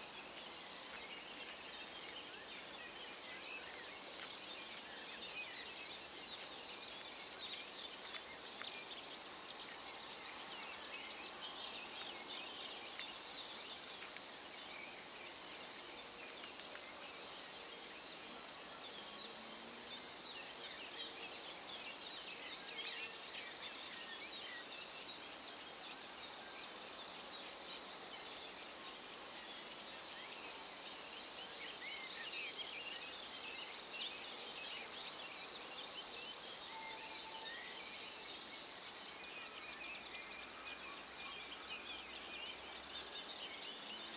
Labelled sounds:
Savi's Warbler (Locustella luscinioides)